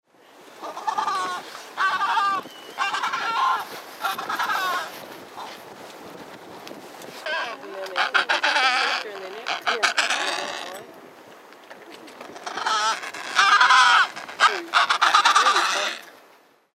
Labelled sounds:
Adelie Penguin (Pygoscelis adeliae)
- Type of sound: song
- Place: Petermann, Antarctic Peninsula, Antarctica
- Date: 2000-12-08